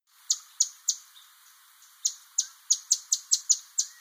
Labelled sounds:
Verdin (Auriparus flaviceps)
- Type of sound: alarm call
- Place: Laguna Division Conservation Area, Yuma County, Arizona, United States
- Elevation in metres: 50
- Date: 2020-04-16 08:00